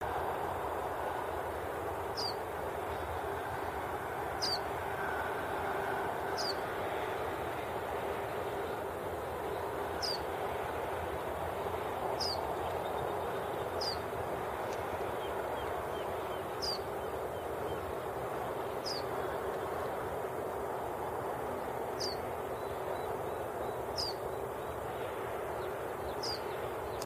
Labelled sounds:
Verdin (Auriparus flaviceps)
- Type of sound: call
- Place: Chihuahua, Chihuahua, Chihuahua, Mexico
- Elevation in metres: 1700
- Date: 2012-06-20 09:00